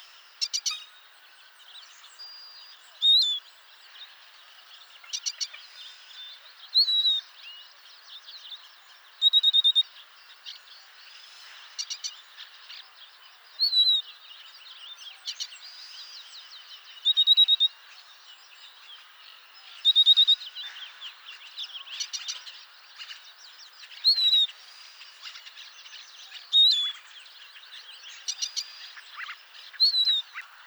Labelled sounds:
Lesser Goldfinch (Spinus psaltria)
- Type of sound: call
- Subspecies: psaltria
- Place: Iztapalapa (near Ciudad de México), Ciudad de México, Mexico
- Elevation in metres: 2200
- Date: 2023-07-21 09:03